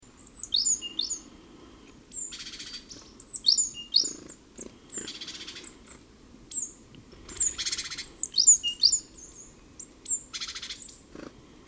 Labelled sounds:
Great Tit (Parus major)
- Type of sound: lekking/play
- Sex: female, male
- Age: adult
- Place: Stange, Innlandet, Norway
- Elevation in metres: 150
- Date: 2021-03-08 14:30
- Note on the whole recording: In tribute to Alicia and Eirik